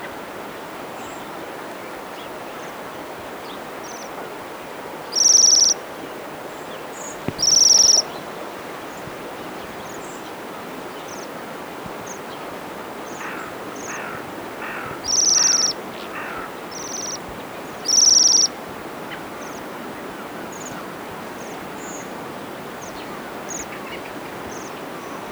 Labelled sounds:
Bohemian Waxwing (Bombycilla garrulus)
- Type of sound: call
- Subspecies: garrulus
- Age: adult
- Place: Sandend, Aberdeenshire, Scotland, United Kingdom
- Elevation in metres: 10
- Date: 2023-11-04 09:30
- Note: Calls from a small flock of Waxwings roosting in the top of a Hawthorn tree